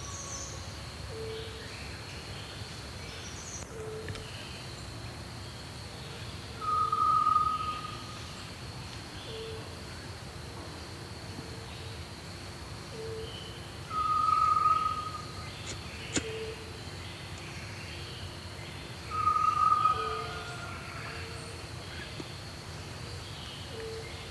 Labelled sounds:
Grey Tinamou (Tinamus tao)
- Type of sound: advertising song of female